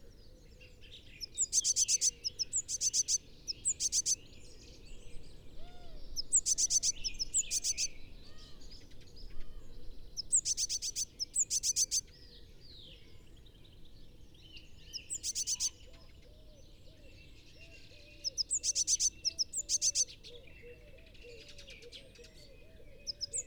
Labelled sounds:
Eurasian Blue Tit (Cyanistes caeruleus)